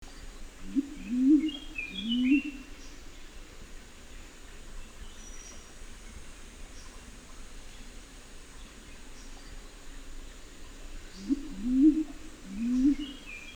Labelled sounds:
Malabar Imperial Pigeon (Ducula cuprea)
- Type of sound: call
- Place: Tambdi Surla, Bhagwan Mahaveer Wildlife Sanctuary, Goa, India
- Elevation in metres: 190
- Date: 2009-05-05 09:25